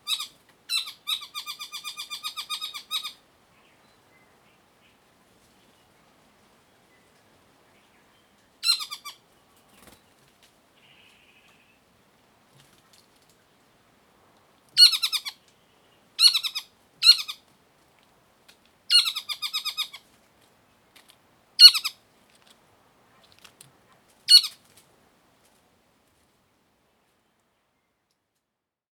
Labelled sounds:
North Island Saddleback (Philesturnus rufusater)
- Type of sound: call